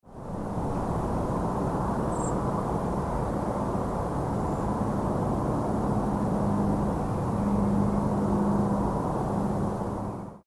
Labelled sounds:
Common Blackbird (Turdus merula)
- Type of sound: nocturnal flight call
- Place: Pihlajamäki, Helsinki, Uusimaa, Finland
- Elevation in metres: 40
- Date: 2020-03-26 02:56